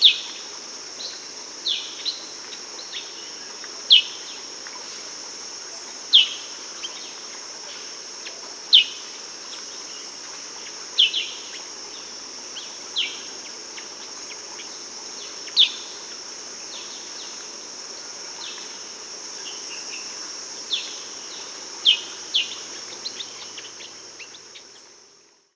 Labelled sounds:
Black-headed Bulbul (Brachypodius melanocephalos)
- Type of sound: call